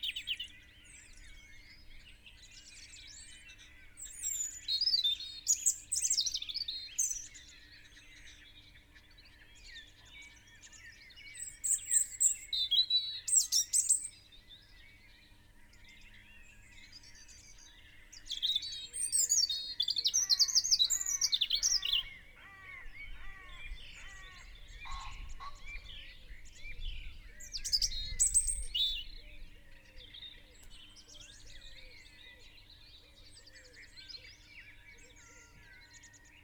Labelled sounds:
European Robin (Erithacus rubecula)
- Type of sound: song